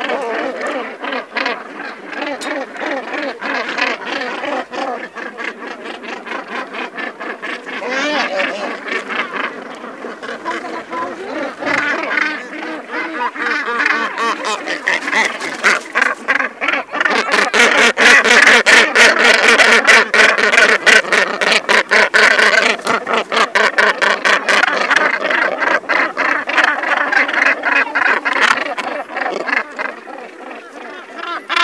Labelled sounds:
Northern Gannet (Morus bassanus)
- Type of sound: call